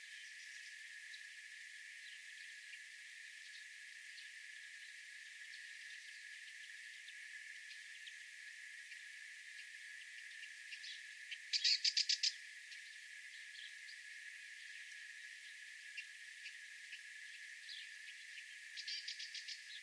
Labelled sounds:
Sardinian Warbler (Curruca melanocephala)
- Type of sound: call